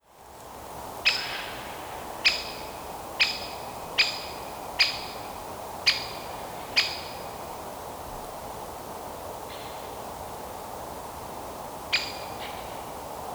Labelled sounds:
Great Spotted Woodpecker (Dendrocopos major)
- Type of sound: call
- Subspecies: major
- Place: Haaslava Parish, Tartumaa, Estonia
- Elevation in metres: 70
- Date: 2019-12-20 12:30